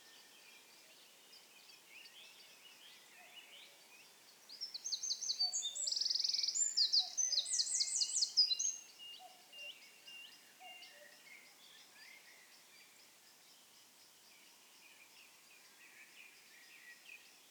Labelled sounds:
Eurasian Wren (Troglodytes troglodytes)
- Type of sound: song